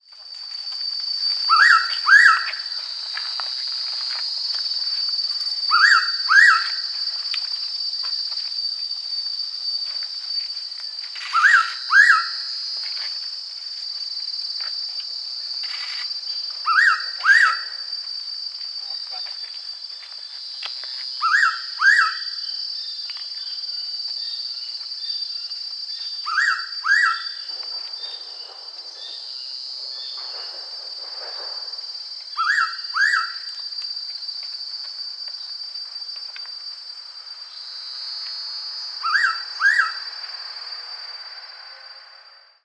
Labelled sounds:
Mangrove Pitta (Pitta megarhyncha)
- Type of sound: song
- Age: adult
- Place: Ketam Quarry, Singapore
- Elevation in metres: 10
- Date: 2017-01-01 10:30